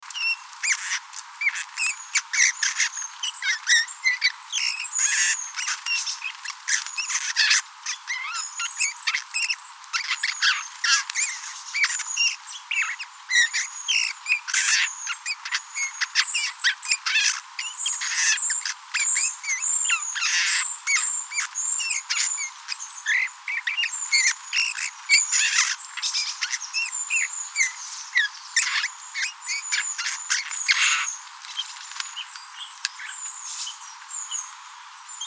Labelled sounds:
Eurasian Bullfinch (Pyrrhula pyrrhula)
- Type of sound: song
- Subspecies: pyrrhula
- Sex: male
- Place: Forêt Domaniale des Trois Pignons (near Arbonne-la-Forêt), Seine-et-Marne, Île-de-France, France
- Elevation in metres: 70
- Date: 2012-01-13 11:30
- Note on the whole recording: Song fairly creaking